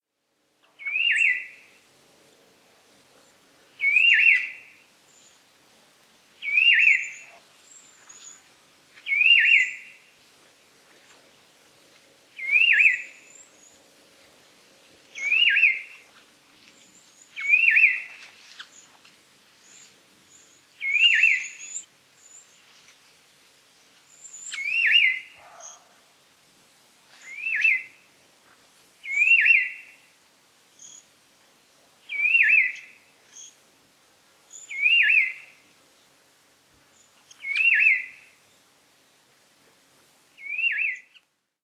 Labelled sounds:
Chestnut-crowned Laughingthrush (Trochalopteron erythrocephalum)
- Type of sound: song
- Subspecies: kali
- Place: Mount Pulchowki, central region, Nepal
- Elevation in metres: 2200
- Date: 1987-01-18 10:30